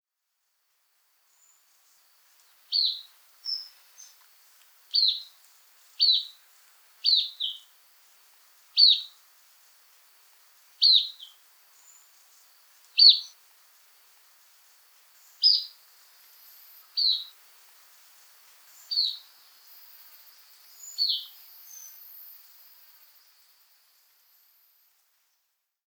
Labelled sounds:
Yellow-bellied Flycatcher (Empidonax flaviventris)
- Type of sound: call
- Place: Volcán, Bugaba, Provincia de Chiriquí, Panama
- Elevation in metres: 1400
- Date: 2023-12-08 11:22